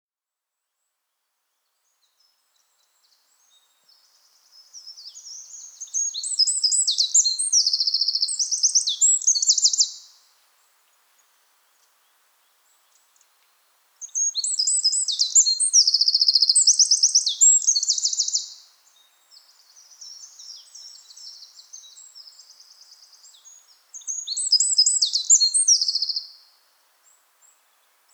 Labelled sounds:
Eurasian Wren (Troglodytes troglodytes)
- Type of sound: song
- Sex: male
- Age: adult
- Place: Speulderbos, Putten, Netherlands
- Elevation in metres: 70
- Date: 2023-03-29 08:19